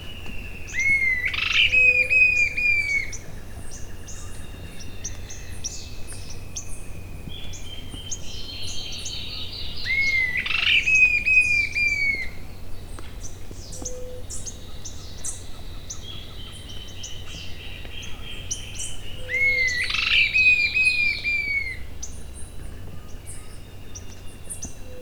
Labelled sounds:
Dusky-tailed Flatbill (Ramphotrigon fuscicauda)
- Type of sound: song